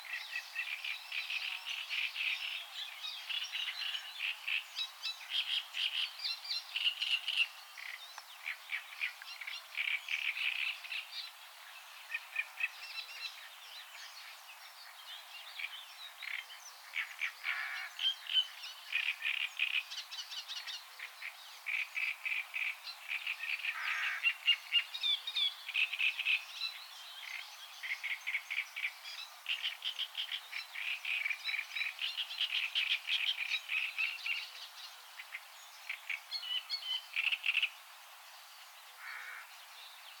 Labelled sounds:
Great Reed Warbler (Acrocephalus arundinaceus)
- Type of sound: song
- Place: Gmina Goniądz (near Goniądz), moniecki, podlaskie, Poland
- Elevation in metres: 110
- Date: 2019-06-03 07:00